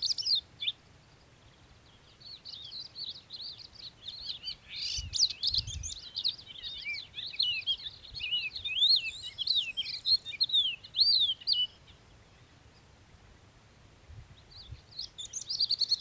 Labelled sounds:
Thekla's Lark (Galerida theklae)
- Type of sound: song